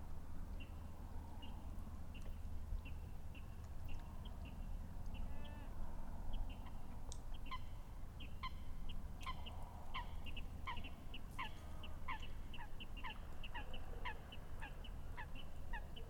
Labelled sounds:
Water Rail (Rallus aquaticus)